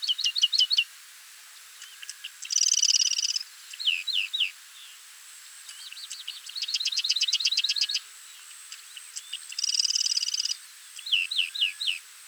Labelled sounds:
Grass Wren (Cistothorus platensis)
- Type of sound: song